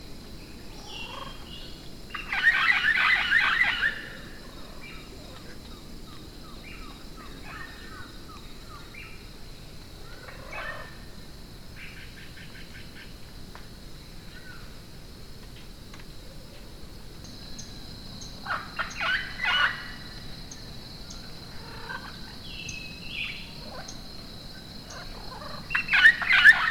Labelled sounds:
Red-tailed Amazon (Amazona brasiliensis)
- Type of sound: call
- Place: Itanhaém, Sao Paulo 0 -, Brazil
- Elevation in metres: 100
- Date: 2004-08-12 10:00